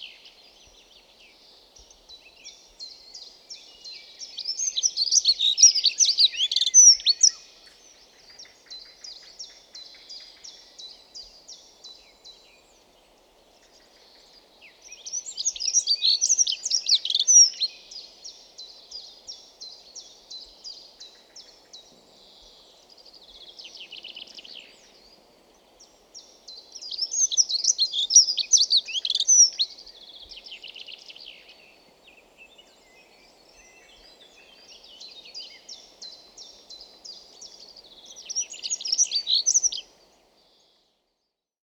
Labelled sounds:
Dunnock (Prunella modularis)
- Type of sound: song